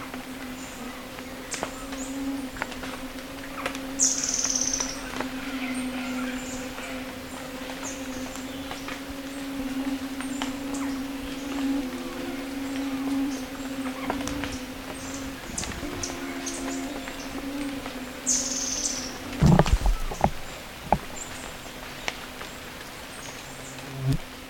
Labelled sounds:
Cinnamon Flycatcher (Pyrrhomyias cinnamomeus)